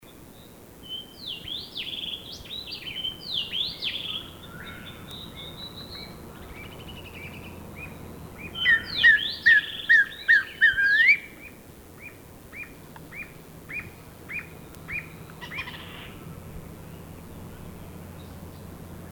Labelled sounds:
Squirrel Cuckoo (Piaya cayana)
- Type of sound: call, song
- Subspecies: nigricrissa
- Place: Loja: Tambo Negro 10 km E Macará, Ecuador
- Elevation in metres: 650
- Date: 1991-02-04